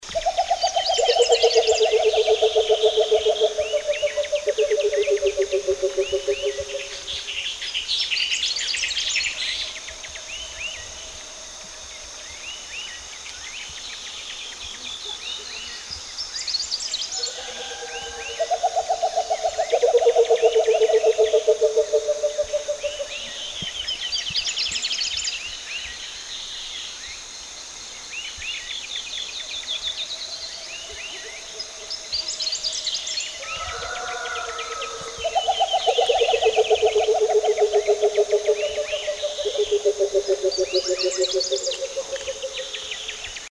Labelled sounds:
Malagasy Coucal (Centropus toulou)
- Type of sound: call, song
- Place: Andasibe, Perinet, Toamasina, Madagascar
- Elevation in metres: 950
- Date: 2013-11-04 06:30